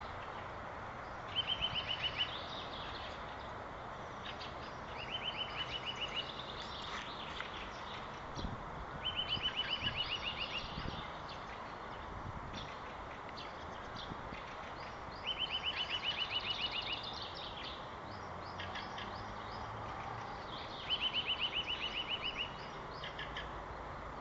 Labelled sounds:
Eurasian Nuthatch (Sitta europaea)
- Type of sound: song
- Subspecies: rossica
- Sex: male
- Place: Cheboksary, gorod Cheboksary, Chuvashia, Russian Federation
- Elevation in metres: 160
- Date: 2013-04-18 13:00